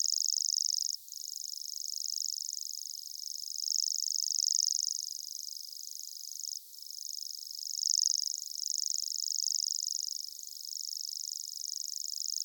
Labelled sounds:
Common Grasshopper Warbler (Locustella naevia)
- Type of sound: song